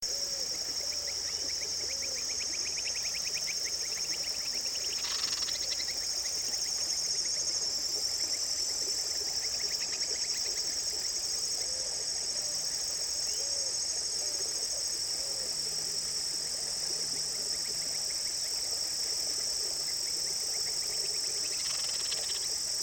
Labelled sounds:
Rufous-sided Crake (Laterallus melanophaius)
- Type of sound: song
- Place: Estrela, Rio Grande do Sul, Brazil
- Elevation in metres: 20
- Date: 2014-06-07 16:30